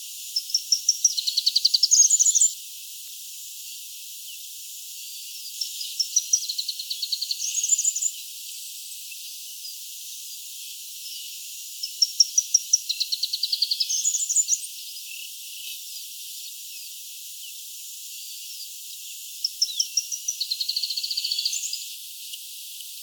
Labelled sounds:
Marico Sunbird (Cinnyris mariquensis)
- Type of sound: song
- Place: Babati, Arusha Region, Tanzania
- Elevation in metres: 950
- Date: 2018-06-09 14:30
- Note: Not far from the lake. ID certainty 90%